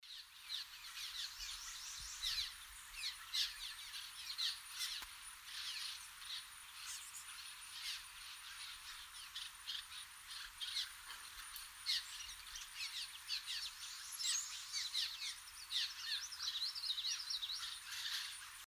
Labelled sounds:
American Cliff Swallow (Petrochelidon pyrrhonota)
- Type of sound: alarm call
- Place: Hardin, Marshall County, Kentucky, United States
- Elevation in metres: 110
- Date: 2016-04-26 12:00
- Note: Colony in alarm due to my presence. Editing: High-pass filter, cutoff frequency 1kHz, some amplification. Equipment: Olympus WS-822 digital recorder with Audio-technica ATR 6550 shotgun